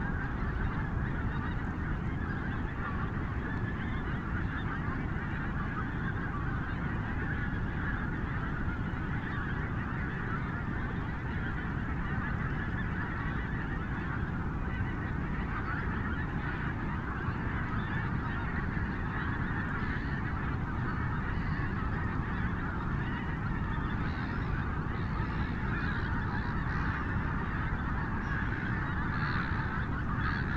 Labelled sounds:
Pink-footed Goose (Anser brachyrhynchus)